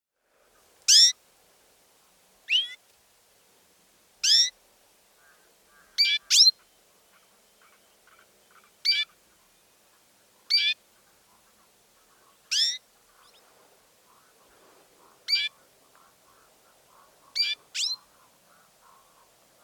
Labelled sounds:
Black-headed Canary (Serinus alario)
- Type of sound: call, flight call
- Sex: male
- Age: adult
- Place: VP10, Aberdeen Plain, Sarah Baartman District Municipality, Eastern Cape, South Africa
- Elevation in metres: 850
- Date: 2022-07-03 08:30
- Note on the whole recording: A single bird uttering contact calls while perched in a thorn tree in semi-arid Karoo veld; the bird flies at the end of the recording, uttering flight calls. Minimal high pass filtering applied; normalized to -6dB